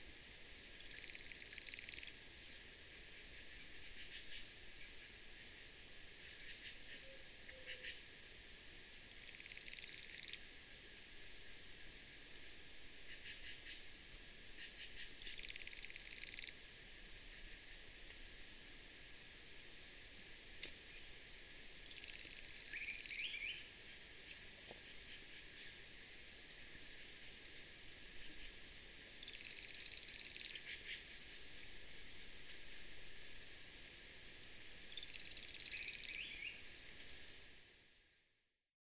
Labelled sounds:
Spotted Piculet (Picumnus pygmaeus)
- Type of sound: song